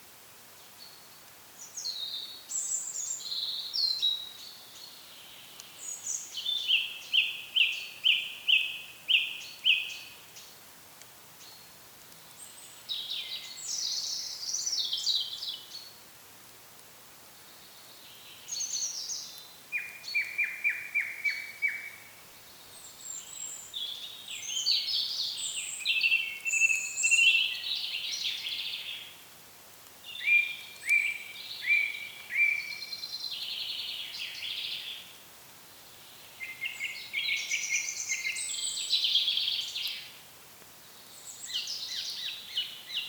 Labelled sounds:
Song Thrush (Turdus philomelos)
- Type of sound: song